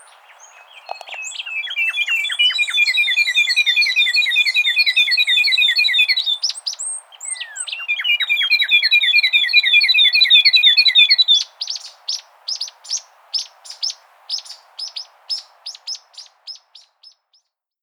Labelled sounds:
Rufous Wren (Cinnycerthia unirufa)
- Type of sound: song
- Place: Provincia de Napo, Ecuador
- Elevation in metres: 3400
- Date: 2017-09-13 09:00